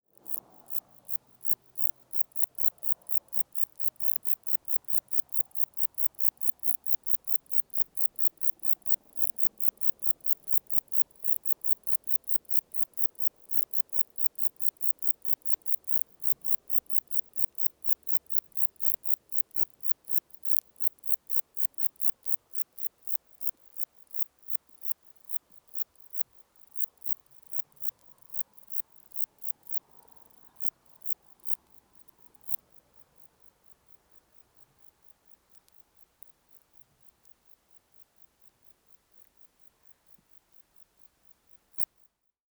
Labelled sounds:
Metrioptera saussuriana
- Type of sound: calling song
- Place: L'Hospitalet-près-l'Andorre, Ariege, Occitanie, France
- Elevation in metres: 2100
- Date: 2023-08-23 08:55
- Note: Same individual as XC825310. f3 + so02 stereo (em258) + 2x vxlr pro